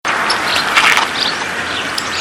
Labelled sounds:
Turkey Vulture (Cathartes aura)
- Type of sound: wing beats
- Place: Viçosa, Minas Gerais, Brazil
- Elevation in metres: 800
- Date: 2011-10-15 10:00